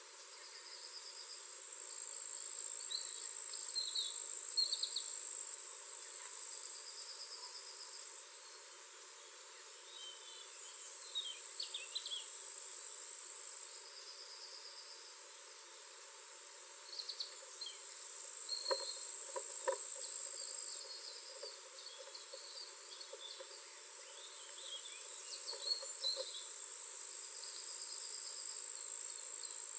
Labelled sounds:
European Robin (Erithacus rubecula)
- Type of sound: song